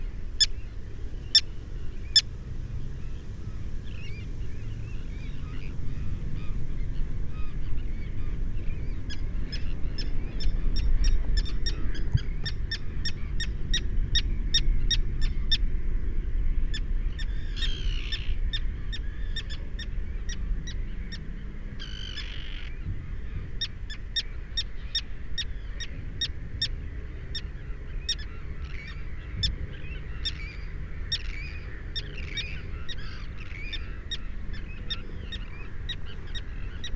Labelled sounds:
Common Tern (Sterna hirundo)
- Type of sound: call
- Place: Ireland (near Tacumshane), Wexford, County Wexford, Ireland
- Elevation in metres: 0
- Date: 2021-05-25 13:00